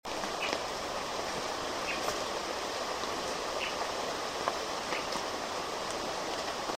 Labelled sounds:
Taveuni Silktail (Lamprolia victoriae)
- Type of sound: call
- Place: Des Voeux Peak Track, Fiji
- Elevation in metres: 750
- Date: 2015-09-15 07:30
- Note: Calling from dense undergrowth, this species is remarkably quiet and I rarely hear any calls